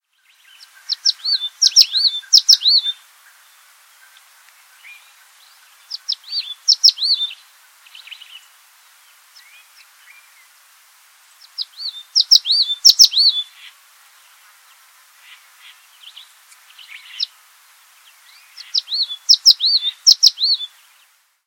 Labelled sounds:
Golden-breasted Bunting (Emberiza flaviventris)
- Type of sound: song
- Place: Port Alfred, Western District, Eastern Cape, South Africa
- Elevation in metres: 0
- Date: 2018-04-22 15:01